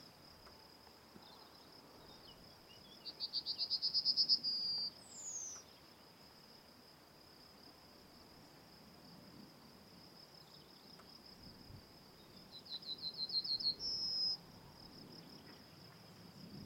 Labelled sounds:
Yellowhammer (Emberiza citrinella)
- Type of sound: song